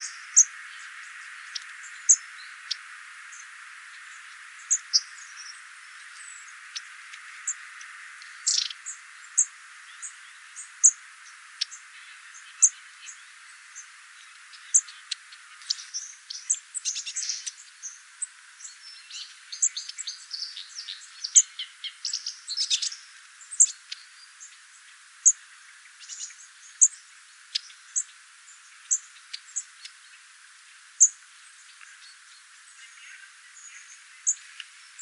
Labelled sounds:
Long-tailed Tit (Aegithalos caudatus)
- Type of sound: call
- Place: Augsburg, Lech km 47, 0--km 50, 4, Germany
- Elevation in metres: 500
- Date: 2014-01-16 09:30
- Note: Birds at a riverside in mixed forest -- "high pitched call"